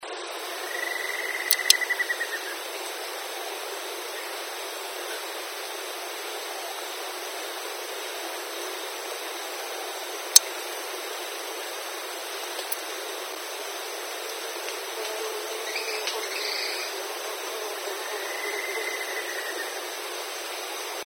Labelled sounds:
Aripuana Antwren (Herpsilochmus stotzi)
- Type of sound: song
- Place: Pousada Rio Roosevelt, AM, Brazil
- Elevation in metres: 100
- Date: 2010-02-23 12:33
- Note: A poor cut of a distant bird, natural song